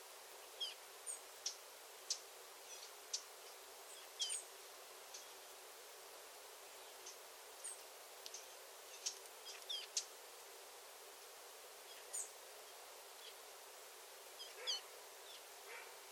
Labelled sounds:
Eurasian Blackcap (Sylvia atricapilla)
- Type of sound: call